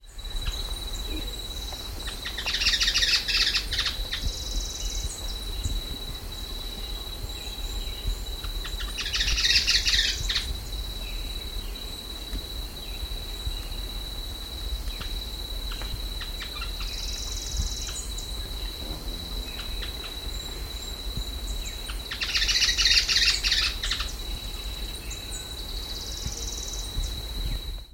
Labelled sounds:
Sierra de Lema Flycatcher (Mionectes roraimae)
- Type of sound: song
- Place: La Escalera, Bolívar, Venezuela
- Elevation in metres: 1400
- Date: 2015-02-01 00:00